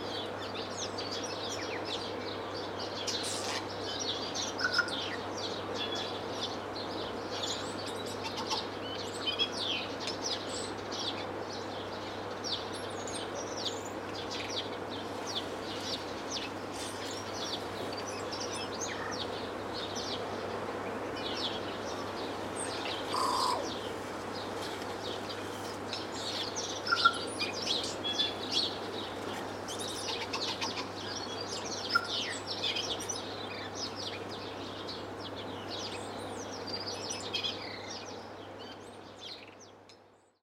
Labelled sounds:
Tui (Prosthemadera novaeseelandiae)
- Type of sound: song